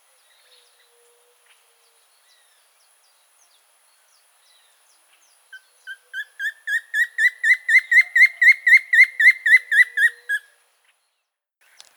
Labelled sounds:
Cocoa Woodcreeper (Xiphorhynchus susurrans)
- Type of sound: song